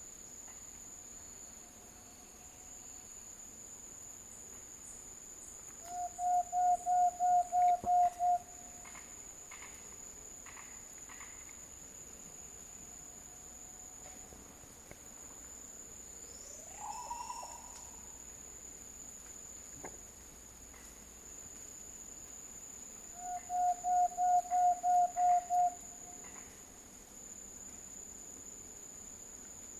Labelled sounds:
Thrush-like Antpitta (Myrmothera campanisona)
- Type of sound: song